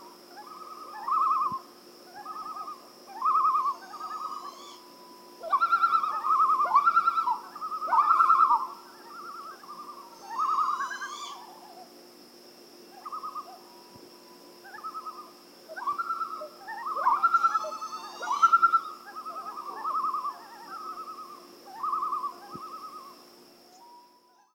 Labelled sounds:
Common Loon (Gavia immer)
- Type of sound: call